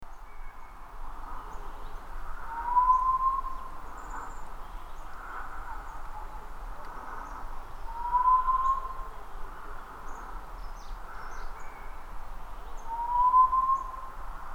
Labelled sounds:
Hill Partridge (Arborophila torqueola)
- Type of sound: song
- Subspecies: millardi
- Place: Mud Hut, Chopta/Chamoli, Uttarakhand, India
- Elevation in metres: 2900
- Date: 2018-03-18 07:03
- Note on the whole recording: Bird calling up slope and away from me, possibly at distance of 250 m. Never seen. Recording engineered around frequency of call and upped in volume. Ssp inferred from location only